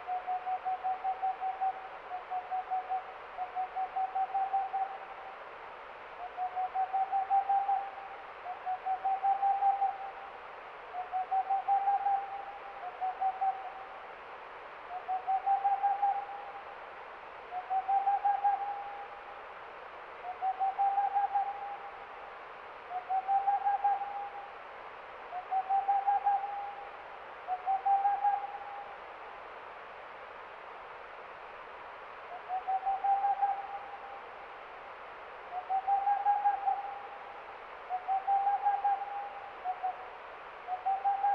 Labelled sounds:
Boreal Owl (Aegolius funereus)
- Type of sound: song